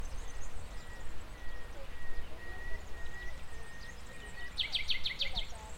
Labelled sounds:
Common Nightingale (Luscinia megarhynchos)
- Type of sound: song
- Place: Baix Camp (near Cambrils), Tarragona, Catalunya, Spain
- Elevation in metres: 0
- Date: 2020-06-07 10:30